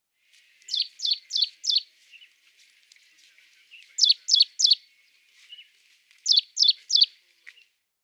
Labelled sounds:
Ashy Prinia (Prinia socialis)
- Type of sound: song
- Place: Eravikulam NP, Idukki County, Kerala, India
- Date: 2017-04-15 9:00